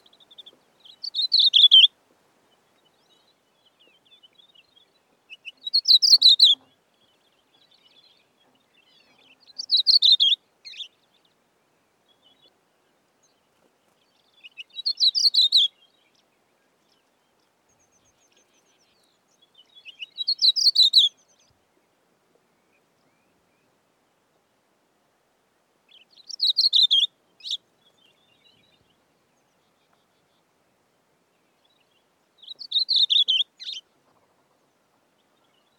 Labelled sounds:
Yellow-bellied Eremomela (Eremomela icteropygialis)
- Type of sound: song
- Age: adult
- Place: Aberdeen Plain (near Noagashoogte), Western District, Eastern Cape, South Africa
- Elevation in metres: 500
- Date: 2022-05-08 10:30
- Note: Bird singing from the top twig of a low bush in the southern Karoo in the early morning in Autumn